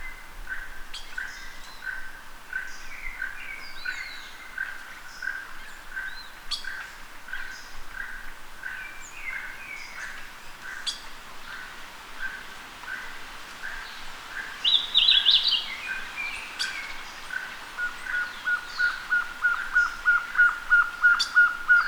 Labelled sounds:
Gartered Trogon (Trogon caligatus)
- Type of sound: song